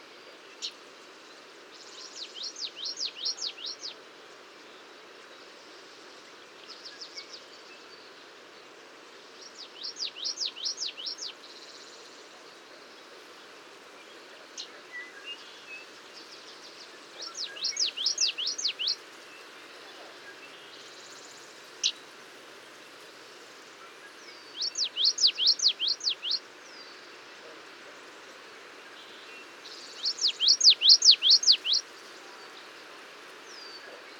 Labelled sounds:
Common Yellowthroat (Geothlypis trichas)
- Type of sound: song